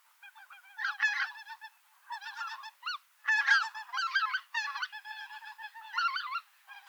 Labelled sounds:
Greater White-fronted Goose (Anser albifrons)
- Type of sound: call
- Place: Toolik Field Station, North Slope, Alaska, United States
- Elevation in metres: 750
- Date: 2020-05-18 08:30